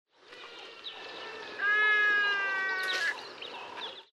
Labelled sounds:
Trumpeter Hornbill (Bycanistes bucinator)
- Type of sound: call
- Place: Letaba area, Kruger National Park, Limpopo, South Africa
- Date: 2013-02-10 08:00